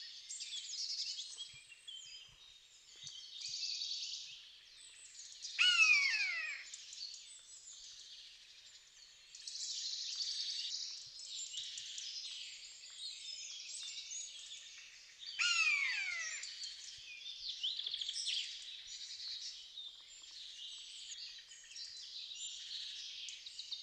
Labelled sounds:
Common Buzzard (Buteo buteo)
- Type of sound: call